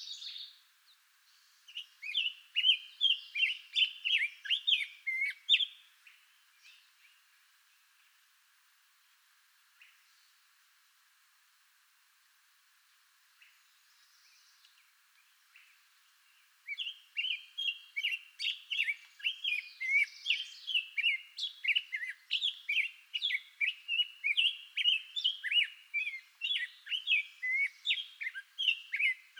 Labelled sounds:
Black-headed Grosbeak (Pheucticus melanocephalus)
- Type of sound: song